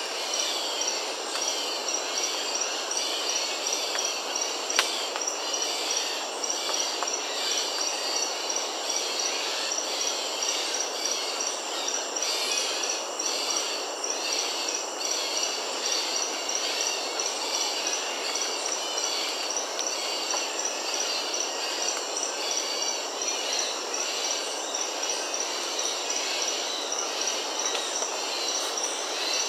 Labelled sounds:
Lilac-tailed Parrotlet (Touit batavicus)